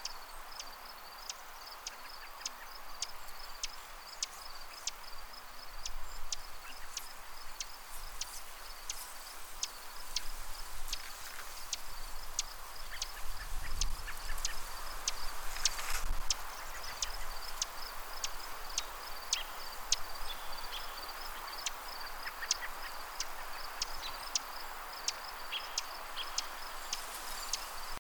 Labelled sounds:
Lincoln's Sparrow (Melospiza lincolnii)
- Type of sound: perched Recorded on a Marantz PMD661 recorder using a Sennheiser ME66 microphone. playback-used:no